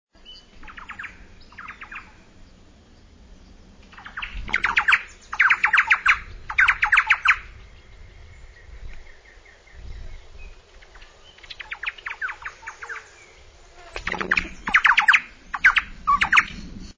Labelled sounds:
Thrush-like Wren (Campylorhynchus turdinus)
- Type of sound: call, song
- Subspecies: unicolor
- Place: Santa Cruz de la Sierra Botanical Garden (near Santa Cruz de la Sierra), Provincia de Andrés Ibáñez, Departamento de Santa Cruz, Bolivia
- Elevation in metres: 380
- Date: 1998-10-06 11:00